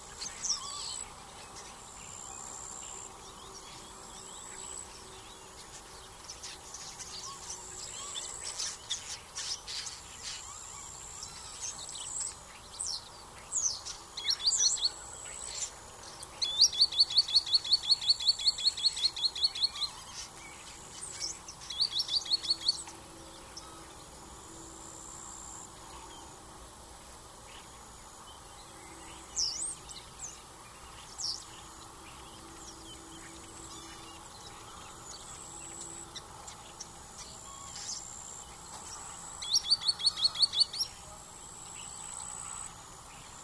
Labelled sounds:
Green Sandpiper (Tringa ochropus)
- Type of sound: call